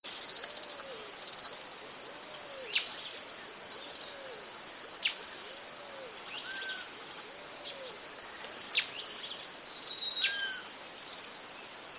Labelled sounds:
Mottled Piculet (Picumnus nebulosus)
- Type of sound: song
- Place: Anita Garibaldi, Santa Catarina, Brazil
- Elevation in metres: 800
- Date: 2012-02-02 06:09